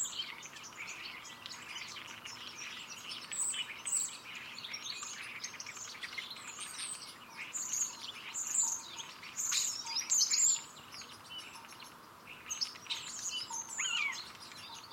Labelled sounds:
Common Starling (Sturnus vulgaris)